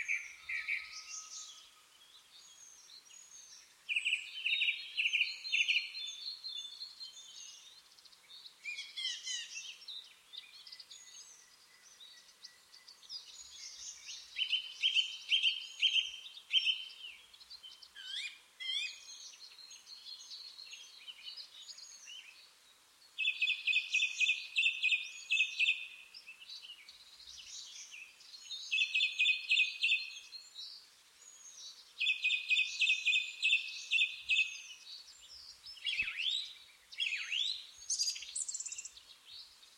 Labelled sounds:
Song Thrush (Turdus philomelos)
- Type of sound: song